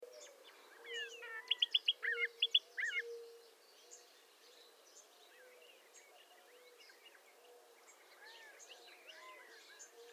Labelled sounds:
Curve-billed Thrasher (Toxostoma curvirostre)
- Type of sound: call, song
- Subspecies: celsum
- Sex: male
- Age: adult
- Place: Silver Creek, Perilla Mountains, Cochise County, Arizona, United States
- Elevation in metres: 1300
- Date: 2020-05-21 09:21
- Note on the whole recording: whisper song that became medium-volume song and back to whisper song; at least three birds present, with some churring calls; thrasher song volume was truly low at times--the birds was close; some vocal appropriation/mimicry; interval shortened at 6:44 when it resumed about 8 minutes later at fair volume, increasingly incorporating its calls notes; interval shortened by 15 seconds at 10:20, cont. medium to whisper song (e.g., transition after 11:25) from close range, the bird on interior perches 3-4 m up in a hackberry, generally with at least one other thrasher near it (this area where a thrasher brood had fledged recently); another segment after 12:50, churring and medium to whisper song